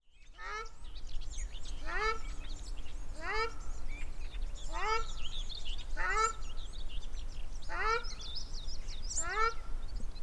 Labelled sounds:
Ruddy Shelduck (Tadorna ferruginea)
- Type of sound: alarm call
- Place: Jyrgalan - area around village, Kyrgyzstan
- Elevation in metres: 2300
- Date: 2022-07-16 08:30